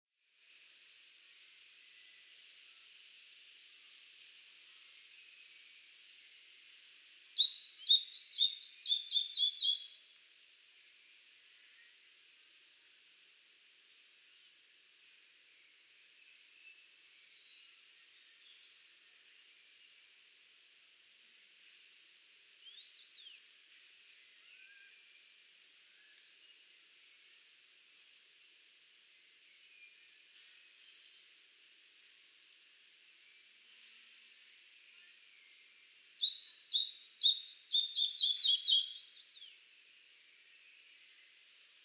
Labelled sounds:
Red-breasted Flycatcher (Ficedula parva)
- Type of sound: song
- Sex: male
- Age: adult
- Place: Półwysep Helski, Poland
- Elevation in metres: 0
- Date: 2020-06-12 21:20